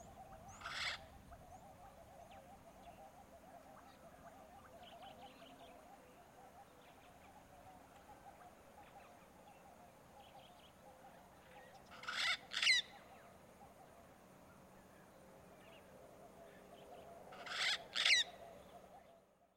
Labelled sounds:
Long-tailed Glossy Starling (Lamprotornis caudatus)
- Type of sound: song
- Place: Boromo, Boucle du Mouhoun Region, Burkina Faso
- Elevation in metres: 240
- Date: 2017-10-19 17:00